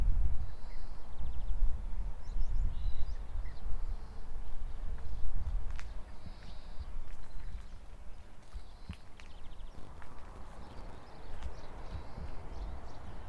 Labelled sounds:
European Greenfinch (Chloris chloris)
- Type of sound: song
- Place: Tarragonès (near Cambrils), Tarragona, Catalunya, Spain
- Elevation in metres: 30
- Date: 2020-05-15 09:30